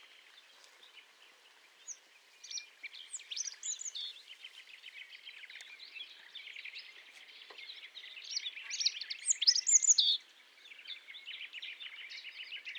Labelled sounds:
Rock Bunting (Emberiza cia)
- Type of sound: song